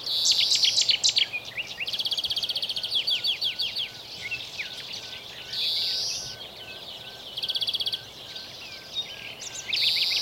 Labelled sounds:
European Greenfinch (Chloris chloris)